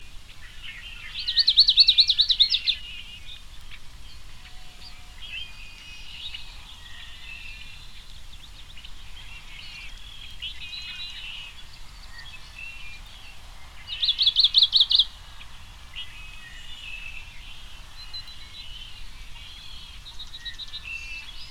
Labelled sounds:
Black-polled Yellowthroat (Geothlypis speciosa)
- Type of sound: song
- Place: Almoloya marshes, México, Mexico
- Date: 2003-04-18 12:30
- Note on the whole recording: ID certainty 100%. (Archiv. tape 169 side A track 44 seq. B)